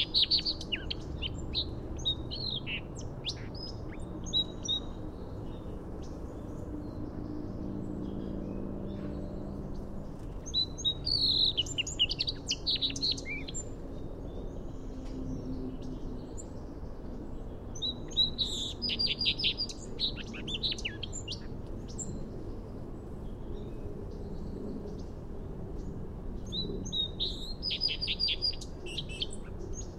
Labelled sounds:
Song Sparrow (Melospiza melodia)
- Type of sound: song